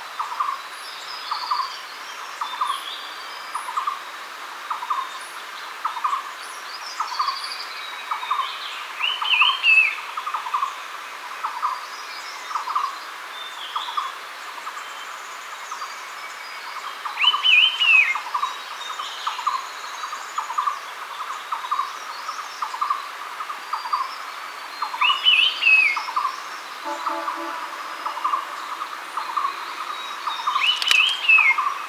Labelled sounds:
Puff-throated Babbler (Pellorneum ruficeps)
- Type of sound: song